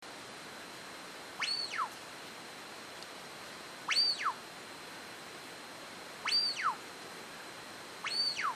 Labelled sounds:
Bare-faced Curassow (Crax fasciolata)
- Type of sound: song
- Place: Porto Estrela, Mato Grosso, Brazil
- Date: 2017-09-06 10:00